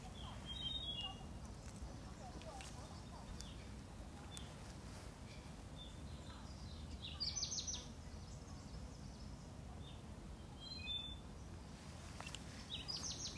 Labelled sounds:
White-tailed Robin (Myiomela leucura)
- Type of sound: song
- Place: Yudai Road (general area), Dali, Yunnan, China
- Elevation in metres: 2600
- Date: 2022-05-09 13:42